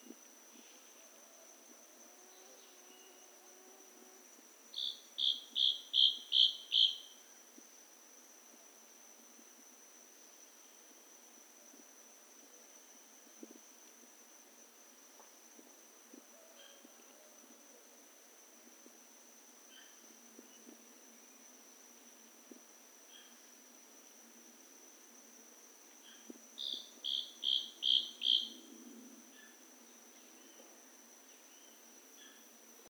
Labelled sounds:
Black-billed Scythebill (Campylorhamphus falcularius)
- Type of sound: song